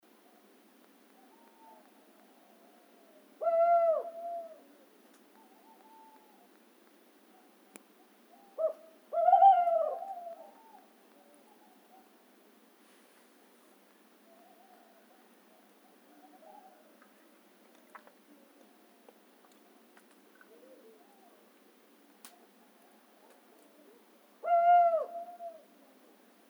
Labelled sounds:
Tawny Owl (Strix aluco)
- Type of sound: call
- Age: adult
- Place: Ervedal, Avis, Portalegre, Portugal
- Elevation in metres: 200
- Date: 2020-01-07 06:30